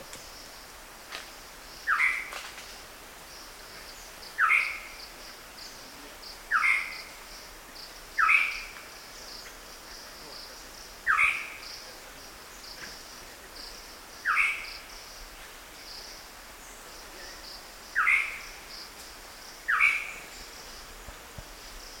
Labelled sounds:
Black-hooded Oriole (Oriolus xanthornus)
- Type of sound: song
- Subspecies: ceylonensis
- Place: Sinharaja Research Center, Sabaragamuwa Province, Sri Lanka
- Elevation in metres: 480
- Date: 2016-12-03 10:30